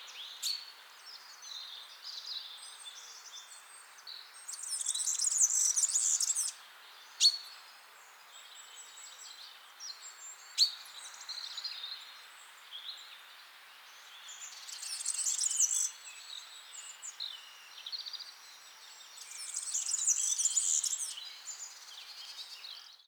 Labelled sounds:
European Serin (Serinus serinus)
- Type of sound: song